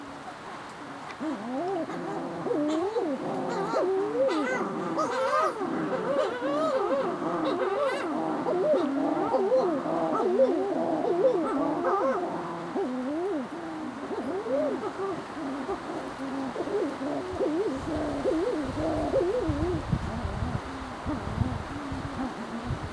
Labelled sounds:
Sooty Shearwater (Ardenna grisea)
- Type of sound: song
- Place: Otaki, Marlborough District, Marlborough, New Zealand
- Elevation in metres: 10
- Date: 2015-10-18 20:30